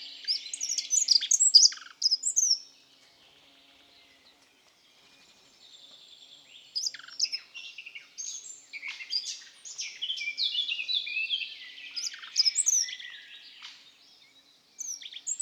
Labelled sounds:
Dunnock (Prunella modularis)
- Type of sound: song